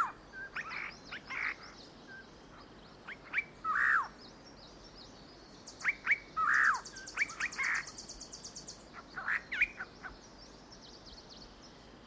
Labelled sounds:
Great Parrotbill (Conostoma aemodium)
- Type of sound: song